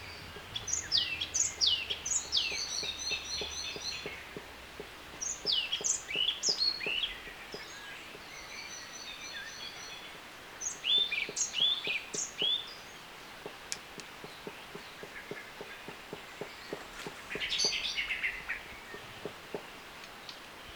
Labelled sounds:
Atlas Pied Flycatcher (Ficedula speculigera)